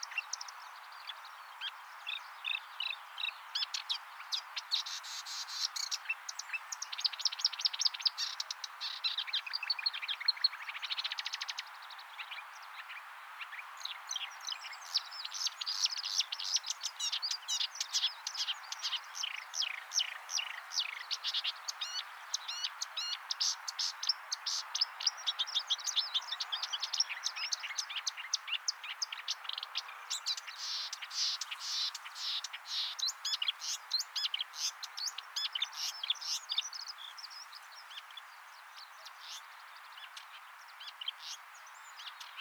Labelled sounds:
Marsh Warbler (Acrocephalus palustris)